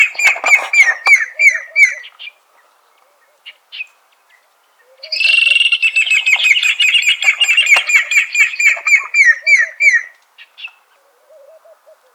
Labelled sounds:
African Rail (Rallus caerulescens)
- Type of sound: call
- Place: Klerksdorp (near Stilfontein), Southern DC, North West, South Africa
- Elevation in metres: 1300
- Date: 2019-05-17 07:30
- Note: Calling rom extensive Reedbed